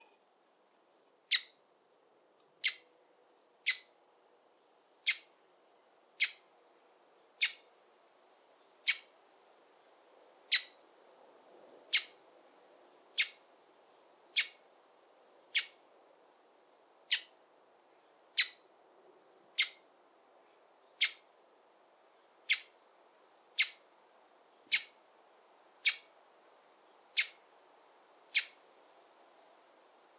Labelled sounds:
Buff-browed Foliage-gleaner (Syndactyla rufosuperciliata)
- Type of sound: call
- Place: São Bernardo do Campo, São Bernardo do Campo, São Paulo, Brazil
- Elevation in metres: 750
- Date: 2018-09-17 17:30